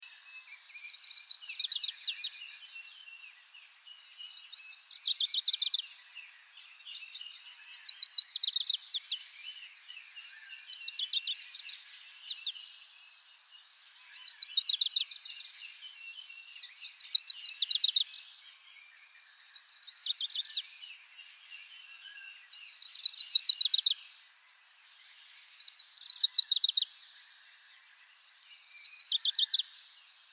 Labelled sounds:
Lucy's Warbler (Leiothlypis luciae)
- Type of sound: call, dawn song
- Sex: male
- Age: adult
- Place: Lower Eagle Creek, Greenlee County, Arizona, United States
- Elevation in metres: 1100
- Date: 2020-05-29 04:52
- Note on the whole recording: not seen; from inside a 5 m mesquite; some high notes between some songs; occasional less frenetic songs in between; another one in the background